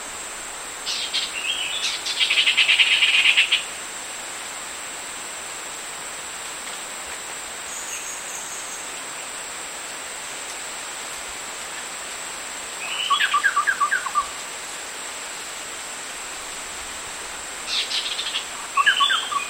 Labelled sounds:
Bold-striped Tit-Babbler (Mixornis bornensis)
- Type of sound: call
- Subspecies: montanus
- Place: Tabin Wildlife Preserve, Lahad Datu, Sabah, Malaysia
- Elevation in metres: 280
- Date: 2013-08-24 07:00